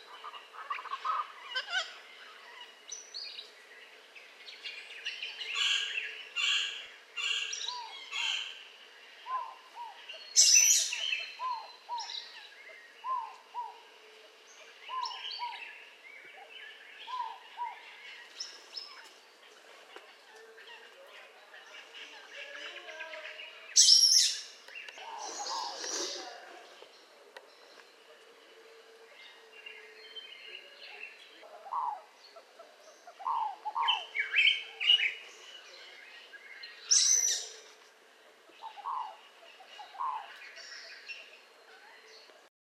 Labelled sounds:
Inca Dove (Columbina inca)
- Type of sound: song